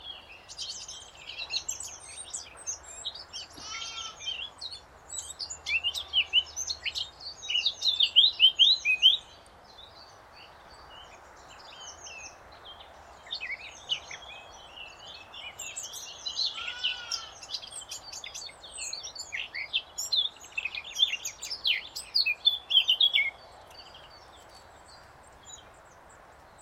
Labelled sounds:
Eurasian Blackcap (Sylvia atricapilla)
- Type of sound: song
- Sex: male
- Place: Ligugé, Vienne, Nouvelle-Aquitaine, France
- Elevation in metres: 130
- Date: 2017-03-27 14:30
- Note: See XC386081